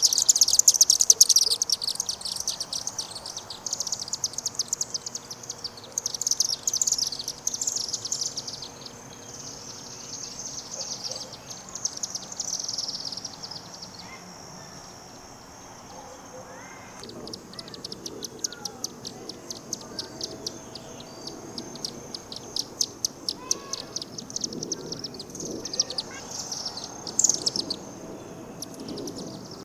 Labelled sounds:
Chimney Swift (Chaetura pelagica)
- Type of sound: call